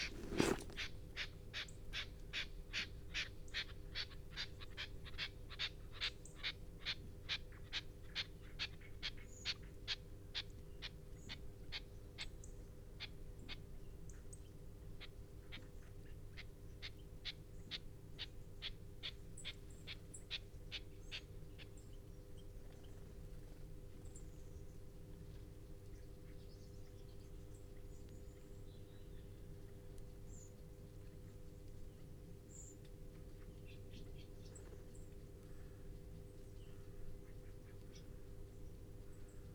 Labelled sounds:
Red-legged Partridge (Alectoris rufa)
- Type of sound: call
- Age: adult
- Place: Ryedale District (near Helperthorpe), North Yorkshire, England, United Kingdom
- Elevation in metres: 80
- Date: 2020-09-07 07:26
- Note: Red-legged partridge call ... dpa 4060s in parabolic to MixPre3 ... not edited ... background noise